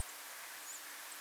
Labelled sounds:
Hawfinch (Coccothraustes coccothraustes)
- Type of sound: nocturnal flight call
- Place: Solsonès (near Solsona), Lleida, Catalunya, Spain
- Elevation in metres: 700
- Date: 2020-11-28 07:30
- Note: Recorded using Zoom H4n pro set up for NOCMIG night recording. Suburban habitat with groves and some fields